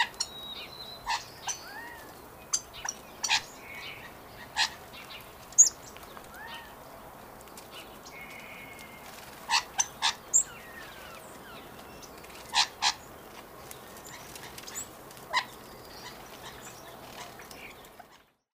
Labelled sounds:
Gambel's Quail (Callipepla gambelii)
- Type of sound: call